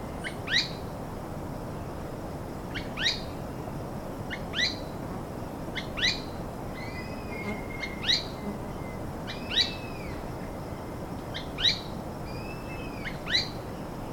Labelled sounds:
Azara's Spinetail (Synallaxis azarae)